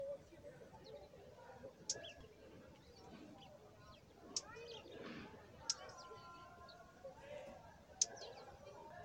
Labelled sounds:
Lesser Whitethroat (Curruca curruca)
- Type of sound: call
- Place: Osijek, Općina Osijek, Osječko-baranjska županija, Croatia
- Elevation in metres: 90
- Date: 2021-09-23 11:30
- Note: some human voices in background